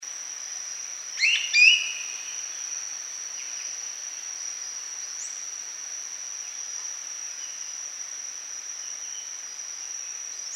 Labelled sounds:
Piping Crow (Corvus typicus)
- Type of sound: call
- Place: Pos 2, Route to Mekongga, Wawo, North Kolaka Regency, South East Sulawesi, Indonesia
- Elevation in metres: 380
- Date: 2020-09-16 06:36